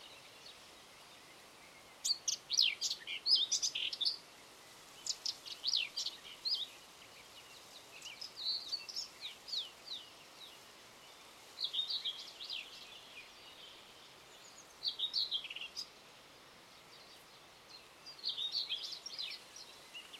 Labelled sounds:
Common Whitethroat (Curruca communis)
- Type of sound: song